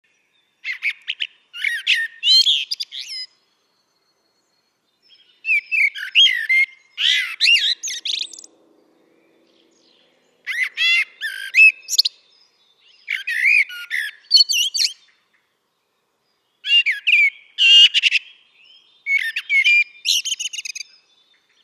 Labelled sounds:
Common Blackbird (Turdus merula)
- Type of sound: song
- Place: Gdansk, Poland
- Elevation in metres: 5
- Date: 2016-04-03 05:00